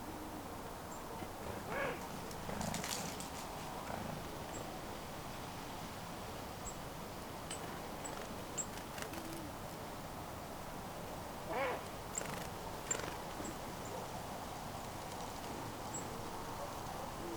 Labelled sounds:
Eurasian Eagle-Owl (Bubo bubo)